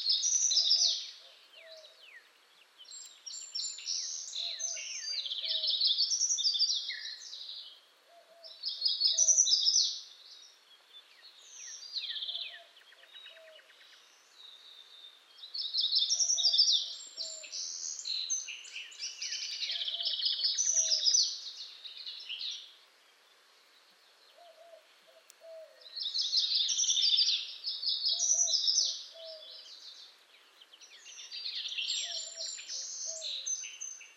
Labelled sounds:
American Yellow Warbler (Setophaga aestiva)
- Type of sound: song